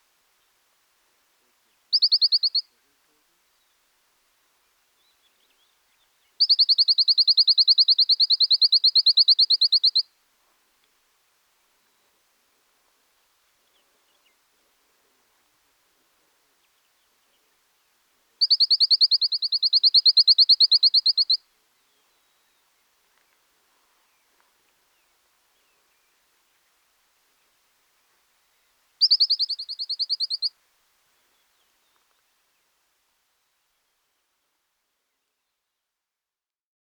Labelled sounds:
Pleske's Ground Jay (Podoces pleskei)
- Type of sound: song